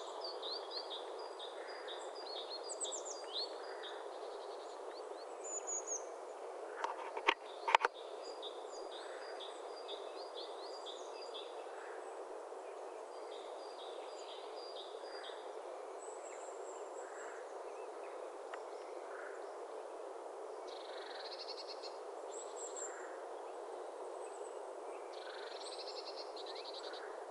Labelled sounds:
Great Spotted Woodpecker (Dendrocopos major)
- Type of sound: drumming